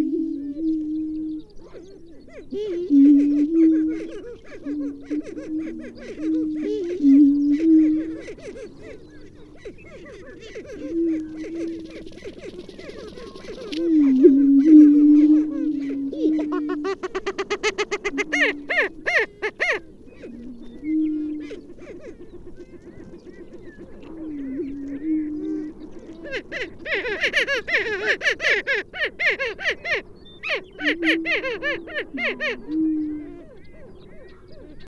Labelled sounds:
Greater Prairie Chicken (Tympanuchus cupido)
- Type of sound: lekking